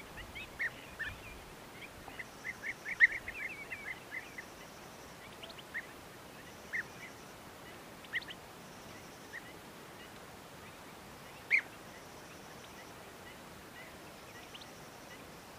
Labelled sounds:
European Bee-eater (Merops apiaster)